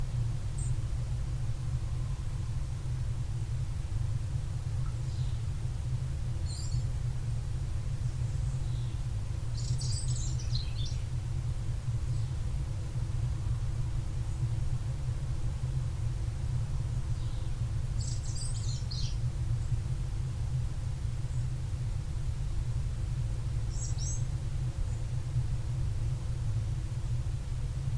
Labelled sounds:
European Robin (Erithacus rubecula)
- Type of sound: song
- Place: Roosendaal, Roosendaal, Noord-Brabant, Netherlands
- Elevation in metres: 10
- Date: 2020-11-15 07:14